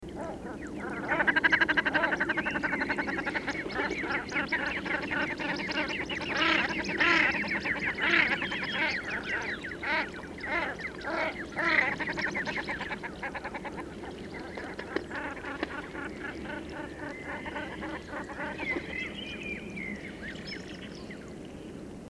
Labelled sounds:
Common Shelduck (Tadorna tadorna)
- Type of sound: Different display calls
- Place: Hillion, Côtes-d'Armor, Bretagne, France
- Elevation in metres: 0
- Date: 2016-04-18 20:00
- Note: About 10 birds. Collective display sequence